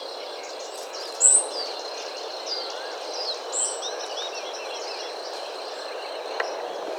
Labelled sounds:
Grey-backed Thrush (Turdus hortulorum)
- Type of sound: flight call
- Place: Mai Po Nature Reserve, Hong Kong, China
- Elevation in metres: 5
- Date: 2020-02-20 09:00
- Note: Called on being flushed